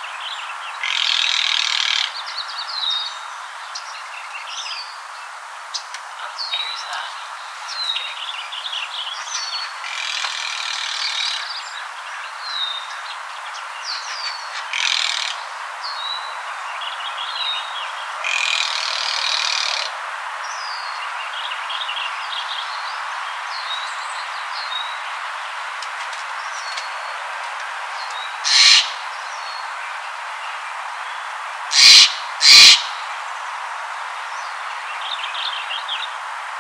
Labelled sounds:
Steller's Jay (Cyanocitta stelleri)
- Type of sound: call